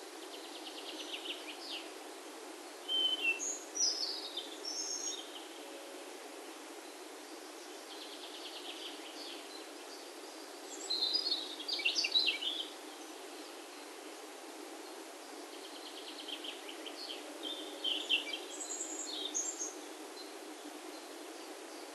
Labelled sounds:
European Robin (Erithacus rubecula)
- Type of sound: song